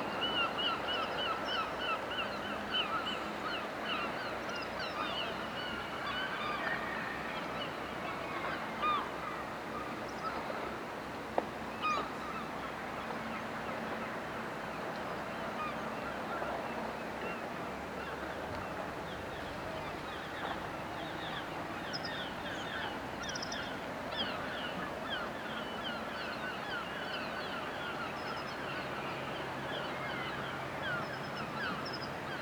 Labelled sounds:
European Herring Gull (Larus argentatus)
- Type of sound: nocturnal flight call